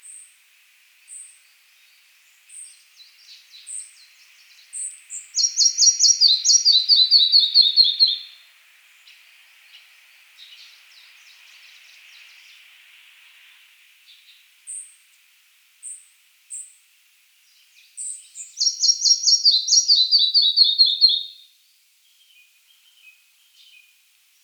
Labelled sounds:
Red-breasted Flycatcher (Ficedula parva)
- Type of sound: song
- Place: Ananuri, Mtskheta-Mtianeti, Georgia
- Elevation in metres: 900
- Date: 2019-06-01 09:00